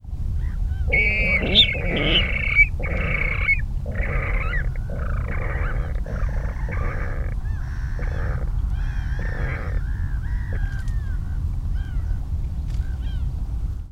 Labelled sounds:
Water Rail (Rallus aquaticus)
- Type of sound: call
- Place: Arrondissement de Narbonne (near Gruissan), Aude, Occitanie, France
- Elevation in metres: 0
- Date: 2021-07-20 05:00